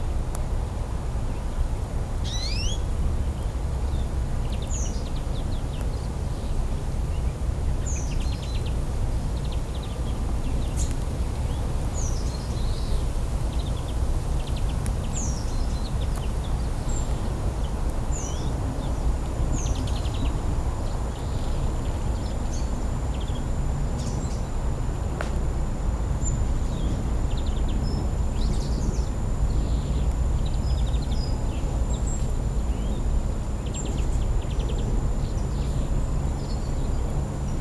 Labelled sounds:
European Greenfinch (Chloris chloris)
- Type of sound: call